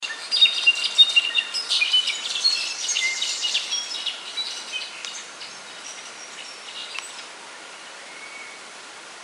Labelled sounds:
Brown-backed Solitaire (Myadestes occidentalis)
- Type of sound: song
- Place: La Alberca, Uruapan, Michoacán, Mexico
- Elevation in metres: 2100
- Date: 2013-06-02 10:30